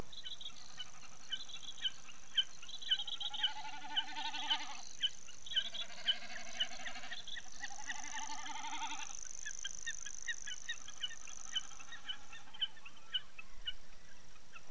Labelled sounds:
Common Snipe (Gallinago gallinago)
- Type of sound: flight call
- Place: Lawki Swamp, Biebrza NP, Gm. Trzcianne, moniecki, podlaskie, Poland
- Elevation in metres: 100
- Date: 2020-05-20 05:30